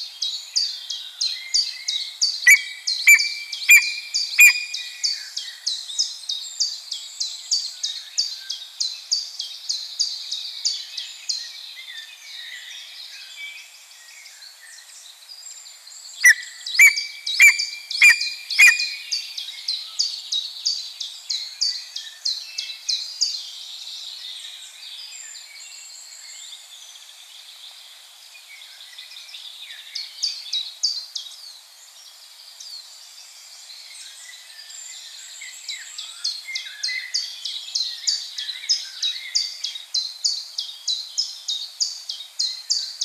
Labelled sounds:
Lesser Spotted Eagle (Clanga pomarina)
- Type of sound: call